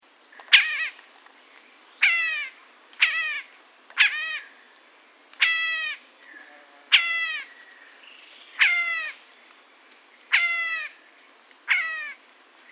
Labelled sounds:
Amazonian Barred Woodcreeper (Dendrocolaptes certhia)
- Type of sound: call
- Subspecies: concolor
- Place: Cristalino Jungle Lodge, MT, Brazil
- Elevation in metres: 250
- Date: 2009-10-17 10:40
- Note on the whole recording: multiple call types from a bird at a small antswarm